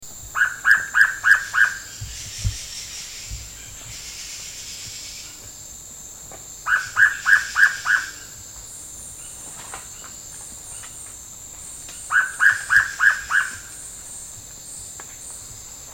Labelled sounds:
Azure-breasted Pitta (Pitta steerii)
- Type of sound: call
- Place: Caraga, Mindanao, Philippines
- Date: 2006-06-11